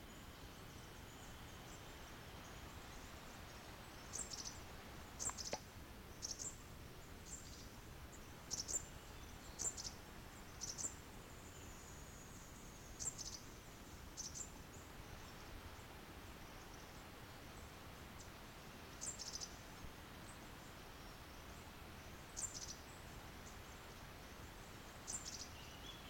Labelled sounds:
Lesser Violetear (Colibri cyanotus)
- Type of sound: song